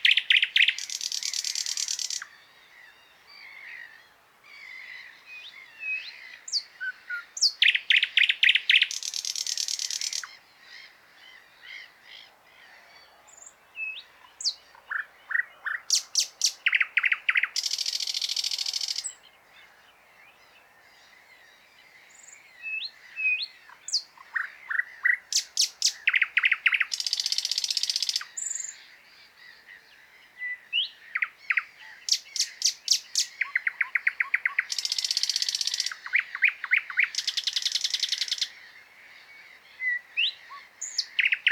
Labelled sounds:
Thrush Nightingale (Luscinia luscinia)
- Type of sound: song